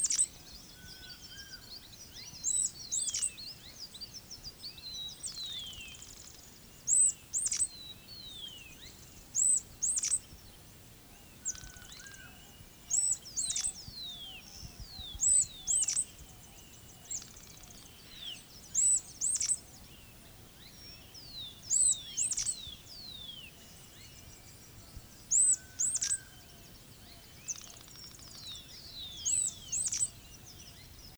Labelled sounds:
Tawny-rumped Tyrannulet (Phyllomyias uropygialis)
- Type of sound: song